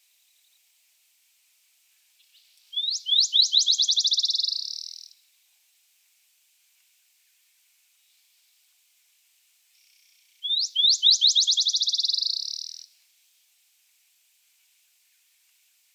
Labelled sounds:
Black-chinned Sparrow (Spizella atrogularis)
- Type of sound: song